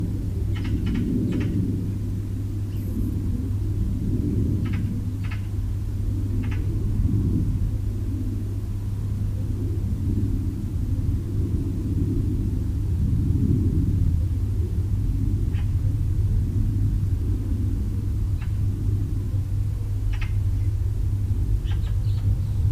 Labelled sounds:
Eurasian Magpie (Pica pica)
- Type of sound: call
- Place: Roosendaal, Roosendaal, Noord-Brabant, Netherlands
- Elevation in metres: 10
- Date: 2020-08-16 07:08